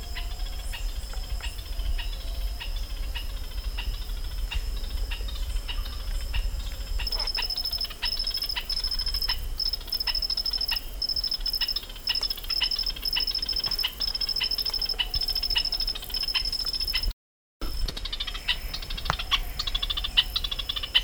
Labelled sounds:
Rufous-capped Spinetail (Synallaxis ruficapilla)
- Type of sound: song